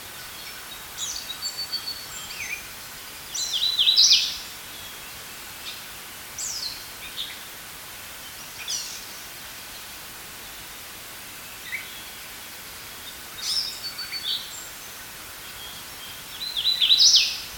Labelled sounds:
Hooded Warbler (Setophaga citrina)
- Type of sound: song